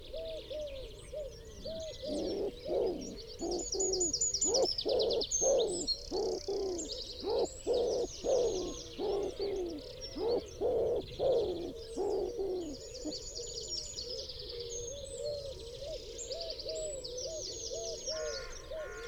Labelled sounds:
Common Wood Pigeon (Columba palumbus)
- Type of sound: call
- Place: Great Britain (near Helperthorpe), North Yorkshire, England, United Kingdom
- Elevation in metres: 80
- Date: 2019-03-23 06:18